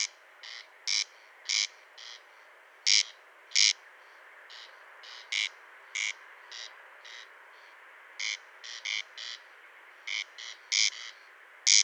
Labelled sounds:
Corn Crake (Crex crex)
- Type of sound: song